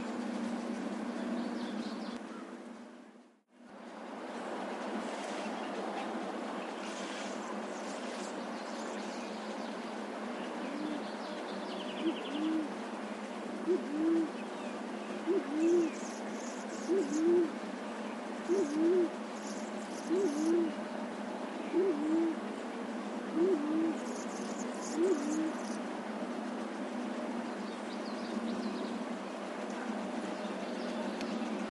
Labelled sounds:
Band-tailed Pigeon (Patagioenas fasciata)
- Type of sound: song